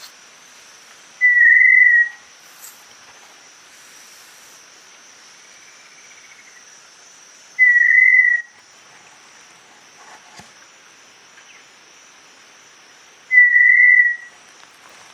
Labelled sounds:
Little Tinamou (Crypturellus soui)
- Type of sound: song